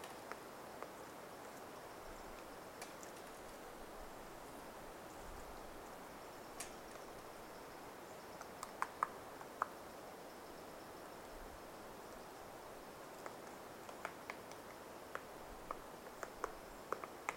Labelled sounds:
Eurasian Three-toed Woodpecker (Picoides tridactylus)